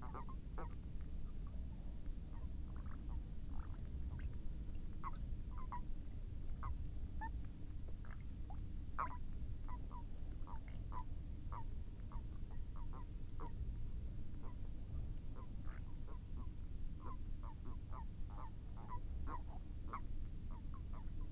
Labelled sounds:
Common Toad (Bufo bufo)
- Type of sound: advertisement call